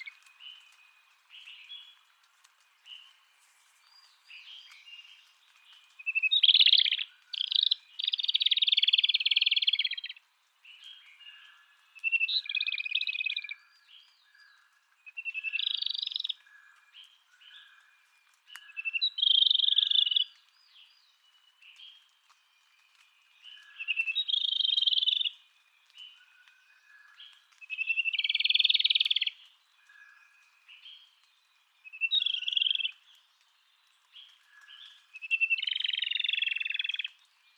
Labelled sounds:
Rufous-tailed Robin (Larvivora sibilans)
- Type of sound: song